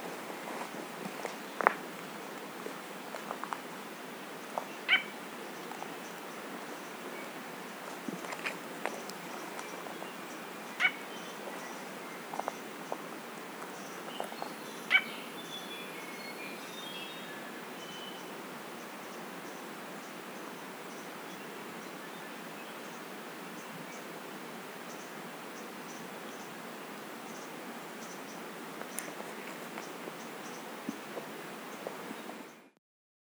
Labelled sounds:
Blue-crowned Chlorophonia (Chlorophonia occipitalis)
- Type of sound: call